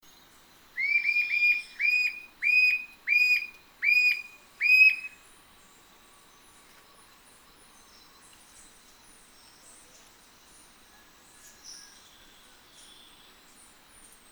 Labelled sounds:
Coppery-chested Jacamar (Galbula pastazae)
- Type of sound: song
- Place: Wildsumaco, 5km NW Guagua Sumaco, Napo, Ecuador
- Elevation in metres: 1400
- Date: 2011-01-25 06:20